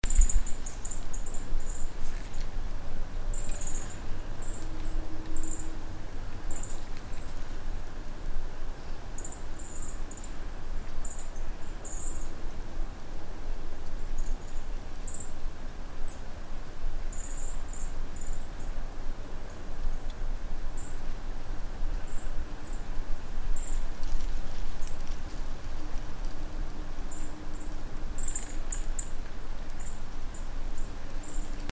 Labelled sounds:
Dark-eyed Junco (Junco hyemalis)
- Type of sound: flight call
- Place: Jocelyn Hill, Highlands, Vancouver Island, BC, Canada
- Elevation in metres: 350
- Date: 2013-01-19 14:41